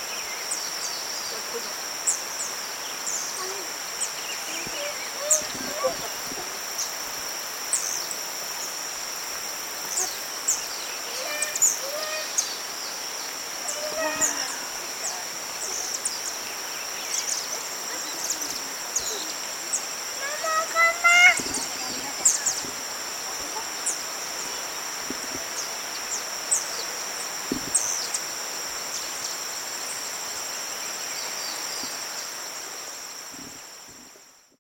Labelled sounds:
Band-rumped Swift (Chaetura spinicaudus)
- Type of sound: flight call